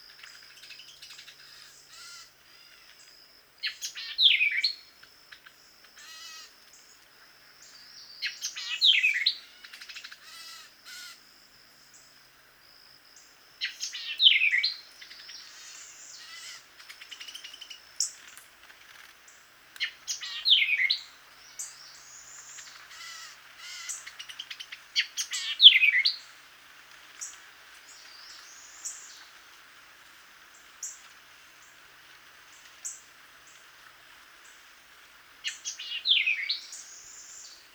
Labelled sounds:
White-eyed Vireo (Vireo griseus)